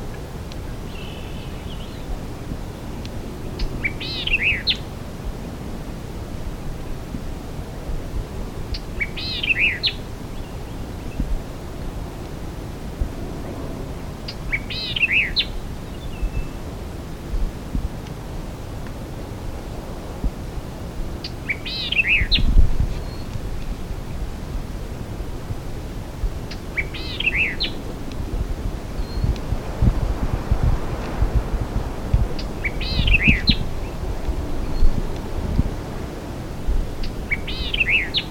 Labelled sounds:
White-eyed Vireo (Vireo griseus)
- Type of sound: song